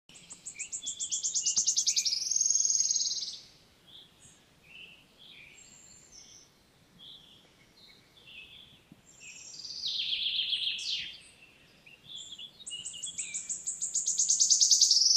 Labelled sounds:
Wood Warbler (Phylloscopus sibilatrix)
- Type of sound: song
- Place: Brandenburg (near Grunow-Dammendorf), Brandenburg, Germany
- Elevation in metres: 90
- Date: 2017-06-02 05:33